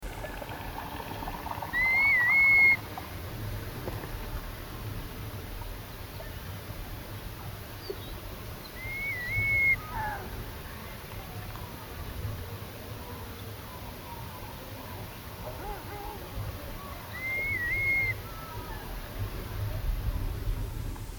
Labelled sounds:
Grey Plover (Pluvialis squatarola)
- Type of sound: call
- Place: Beringovsky Coast, Anadyrsky District, Chukotskiy, Russian Federation
- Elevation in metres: 20
- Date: 2019-06-18 02:00
- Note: Calling, on breeding grounds